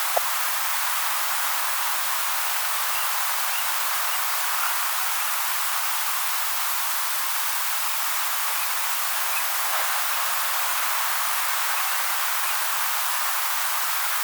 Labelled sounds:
Eurasian Teal (Anas crecca)
- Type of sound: nocturnal flight call
- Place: Isle of Wight (near Ventnor), England, United Kingdom
- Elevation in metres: 40
- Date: 2023-04-02 05:16